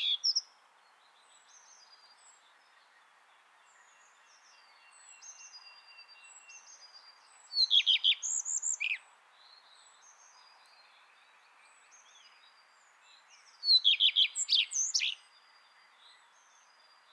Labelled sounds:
Common Redstart (Phoenicurus phoenicurus)
- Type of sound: song